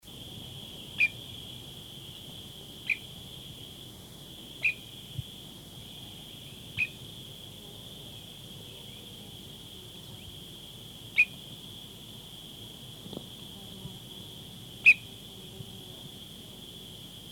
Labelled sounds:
Maranon Crescentchest (Melanopareia maranonica)
- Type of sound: call
- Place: Zamora-Chinchipe: between Chito turnoff and Balsas, Ecuador
- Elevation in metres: 1265
- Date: 2003-06-24 15:10